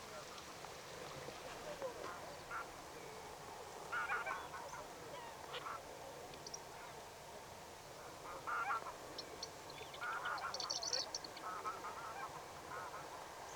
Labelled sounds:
Greylag Goose (Anser anser)
- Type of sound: flight call
- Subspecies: rubrirostris
- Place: Tsagaan Burgaasanii Hüryee, Zereg, Khovd, Mongolia
- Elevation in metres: 1100
- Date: 2022-09-02 17:30